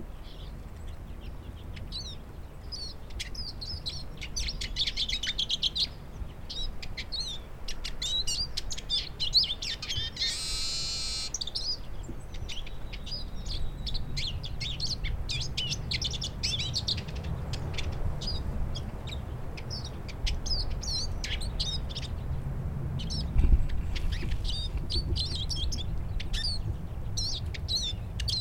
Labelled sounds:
Eurasian Siskin (Spinus spinus)